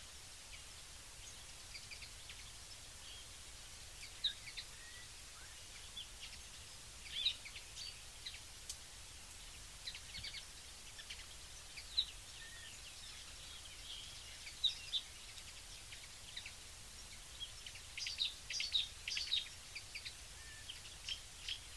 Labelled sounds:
Common Linnet (Linaria cannabina)